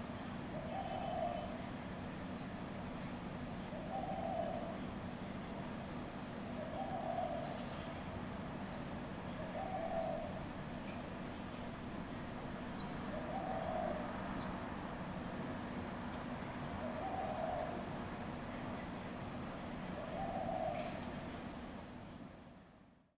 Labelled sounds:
Swinhoe's White-eye (Zosterops simplex)